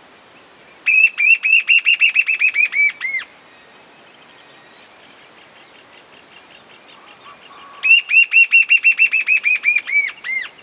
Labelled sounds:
Narrow-billed Woodcreeper (Lepidocolaptes angustirostris)
- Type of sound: song